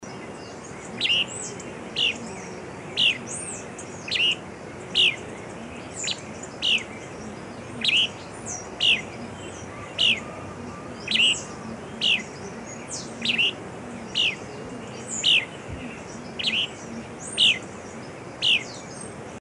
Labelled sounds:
Pacific Elaenia (Myiopagis subplacens)
- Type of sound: dawn song
- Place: Azuay: upper Yunguilla Valley, Ecuador
- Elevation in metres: 1650
- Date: 1999-05-15 06:10